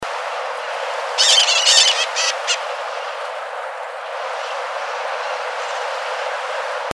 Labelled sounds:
White-eyed Parakeet (Psittacara leucophthalmus)
- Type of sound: call
- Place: Garganta del Diablo trail, PN Iguazu, Missiones, Argentina
- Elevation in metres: 190
- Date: 2011-02-19 07:00
- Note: Calls from a flyby pair over the metal walkway to Garganta del Diablo